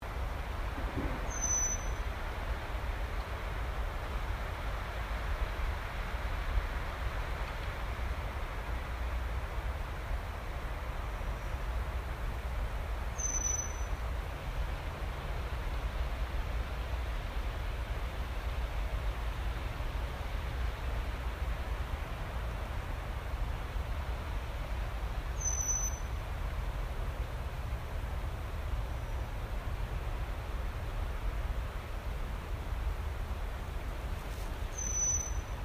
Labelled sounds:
Blue Whistling Thrush (Myophonus caeruleus)
- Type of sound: call
- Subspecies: caeruleus
- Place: Zhongshanlin Visitor Center, Kinmen, Taiwan
- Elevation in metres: 50
- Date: 2016-12-24 07:30